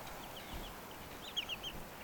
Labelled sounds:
Lesser Yellowlegs (Tringa flavipes)
- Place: Hanlontown, Worth County, Iowa, United States
- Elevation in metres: 360
- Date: 2022-04-15 10:00